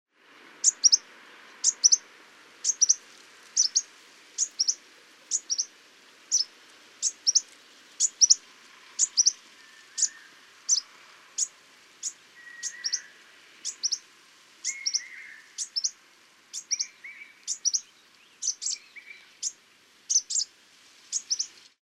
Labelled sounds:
Green-tailed Sunbird (Aethopyga nipalensis)
- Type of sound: call
- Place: Shilong - Cherrapunjee rd, Meghalaya, India
- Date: 2018-03-26 17:00